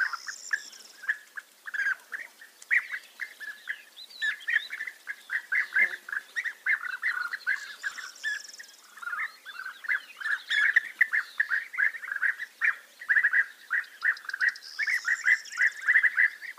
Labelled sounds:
European Bee-eater (Merops apiaster)